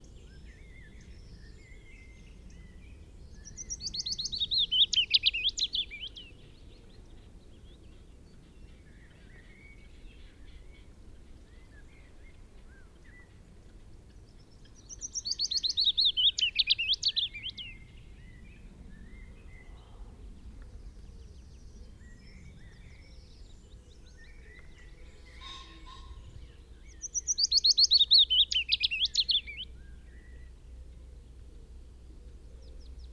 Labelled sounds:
Willow Warbler (Phylloscopus trochilus)
- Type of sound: song
- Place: Ryedale District (near West Lutton), North Yorkshire, England, United Kingdom
- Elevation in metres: 100
- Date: 2017-05-20 07:06